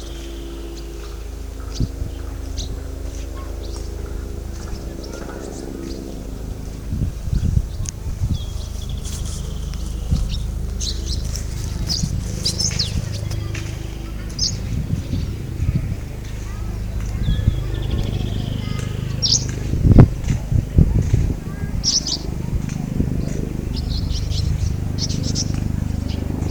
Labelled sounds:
Ethiopian Swallow (Hirundo aethiopica)